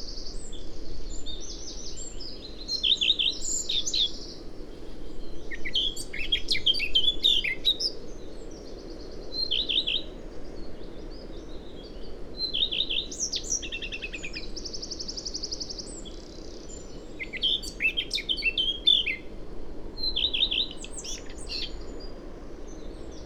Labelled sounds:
Common Redstart (Phoenicurus phoenicurus)
- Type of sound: song